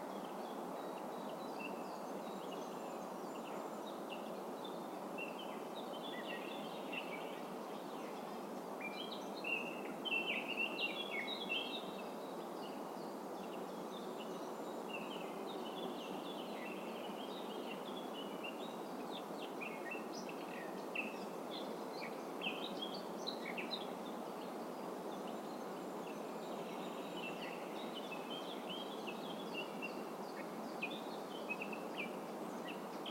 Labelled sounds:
Eurasian Blackcap (Sylvia atricapilla)
- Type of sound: song